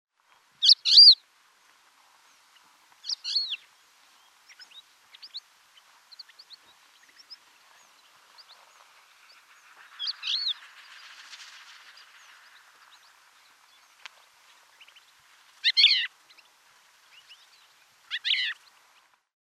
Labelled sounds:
Thekla's Lark (Galerida theklae)
- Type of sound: flight call, song
- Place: Sanetti Plateau, Bale mountains, Ethiopia
- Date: 2015-12-10 8:00